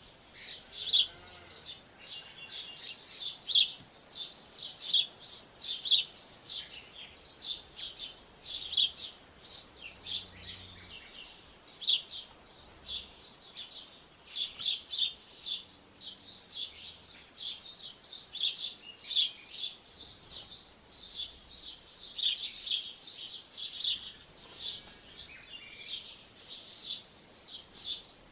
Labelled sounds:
House Sparrow (Passer domesticus)